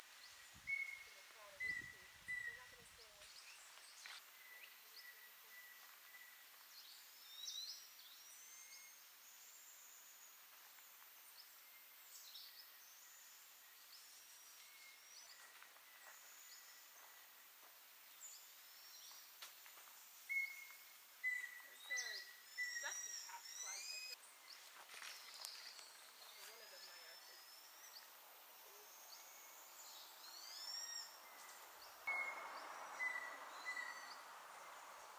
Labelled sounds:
Black-faced Antthrush (Formicarius analis)
- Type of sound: song
- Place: Plantation Trail, Panama
- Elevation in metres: 170
- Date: 2017-03-20 08:30